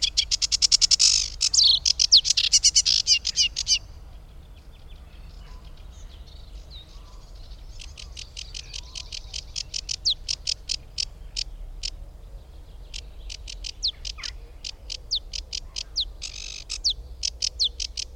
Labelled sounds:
Sedge Warbler (Acrocephalus schoenobaenus)
- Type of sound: song